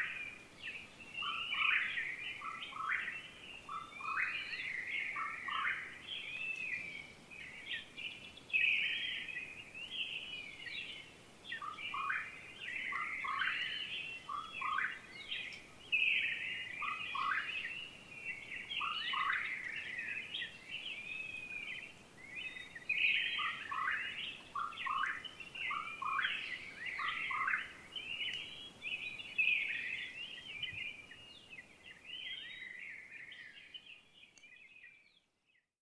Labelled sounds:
Mexican Whip-poor-will (Antrostomus arizonae)
- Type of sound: call